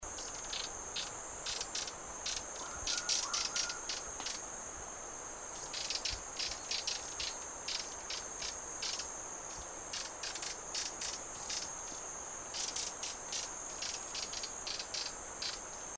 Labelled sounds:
Emperor Fairywren (Malurus cyanocephalus)
- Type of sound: call
- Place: km 120 on road from Tabubil to Kiunga, Papua New Guinea
- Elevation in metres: 800
- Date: 2009-08-13 12:00